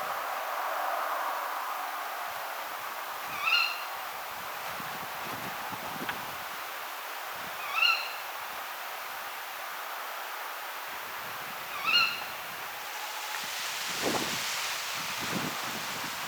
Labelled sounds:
Tawny Owl (Strix aluco)
- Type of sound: call